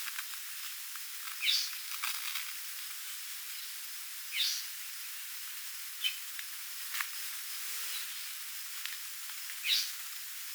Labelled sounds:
Yellow-green Vireo (Vireo flavoviridis)
- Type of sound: call
- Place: Cosalá, Cosalá, Sinaloa, Mexico
- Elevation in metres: 460
- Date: 2019-09-06 08:00
- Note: MOTO g5Plus y app RecForge II